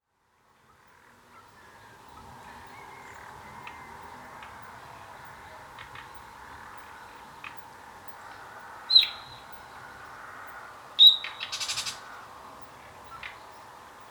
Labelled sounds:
Common Nightingale (Luscinia megarhynchos)
- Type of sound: call
- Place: Pusztaeldorado (near Tiszagyenda), Tiszafüred District, Jász-Nagykun-Szolnok, Hungary
- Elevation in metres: 80
- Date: 2021-07-16 4:25